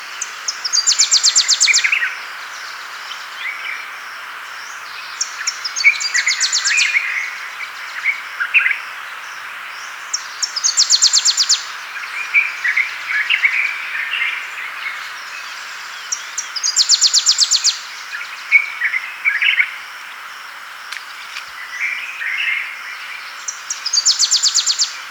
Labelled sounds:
Variable Sunbird (Cinnyris venustus)
- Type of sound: song
- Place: National Museums of Kenya, Nairobi, Kenya
- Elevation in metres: 1700
- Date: 2022-04-10 06:30